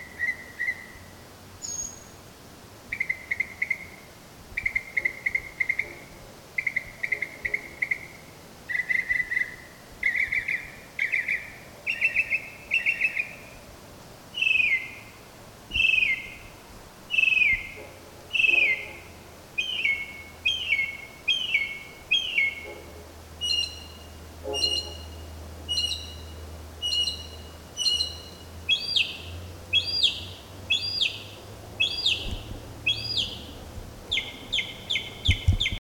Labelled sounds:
Northern Mockingbird (Mimus polyglottos)
- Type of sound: song